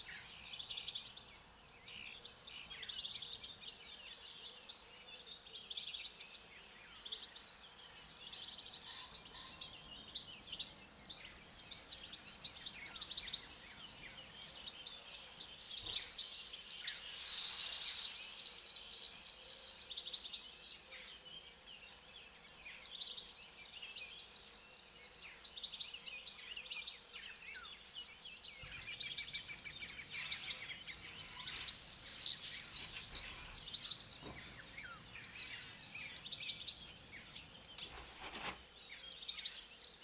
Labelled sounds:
Common Swift (Apus apus)
- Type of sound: flight call